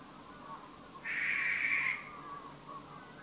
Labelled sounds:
Western Barn Owl (Tyto alba)
- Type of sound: call, flight call, nocturnal flight call
- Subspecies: alba
- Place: Knott End-on-Sea, Fylde, Lancashire, England, United Kingdom
- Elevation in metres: 0
- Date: 2021-04-03 03:13